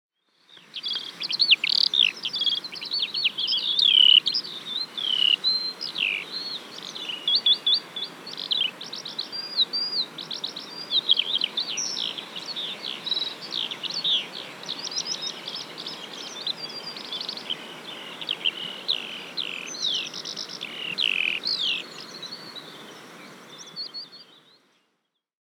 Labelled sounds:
Eurasian Skylark (Alauda arvensis)
- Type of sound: song
- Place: Maldon District (near Tiptree), Essex, England, United Kingdom
- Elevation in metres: 30
- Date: 2022-05-02 10:00